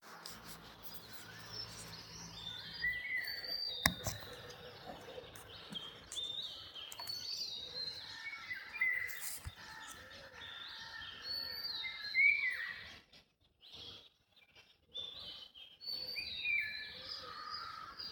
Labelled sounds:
Indian Golden Oriole (Oriolus kundoo)
- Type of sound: call
- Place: Siddhachal Phase 1, Thane, Maharashtra, India
- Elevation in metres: 30
- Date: 2020-04-09 06:40
- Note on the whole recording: Recorded using RecForge II Pro app on OnePlus 3T Android phone. Edited on Audacity: Normalization -3.00db followed by Noise reduction